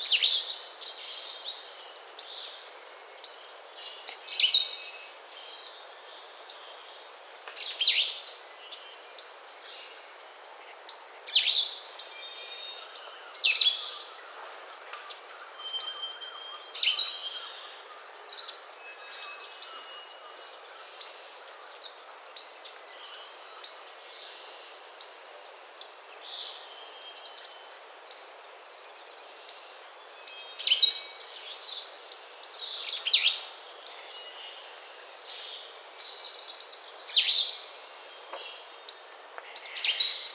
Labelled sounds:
Yellow-winged Vireo (Vireo carmioli)
- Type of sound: song